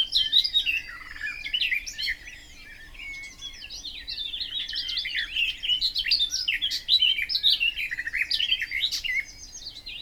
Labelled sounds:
Garden Warbler (Sylvia borin)
- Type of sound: song